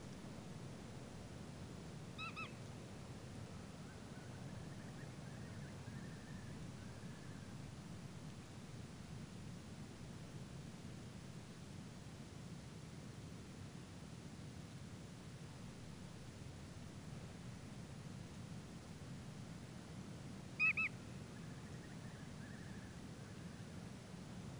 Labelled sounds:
Bar-tailed Godwit (Limosa lapponica)
- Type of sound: nocturnal flight call
- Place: Ballyvoge, Cork, County Cork, Ireland
- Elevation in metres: 50
- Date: 2022-09-07 03:00